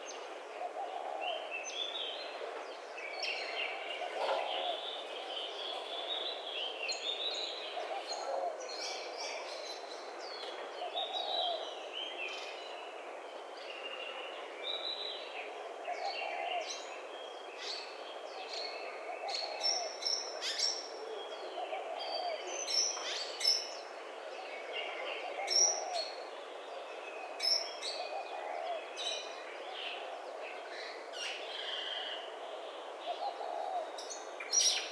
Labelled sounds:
Chinese Blackbird (Turdus mandarinus)